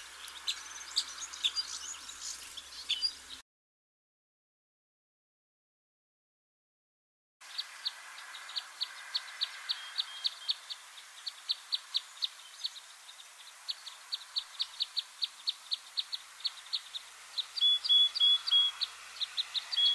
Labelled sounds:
Red Crossbill (Loxia curvirostra)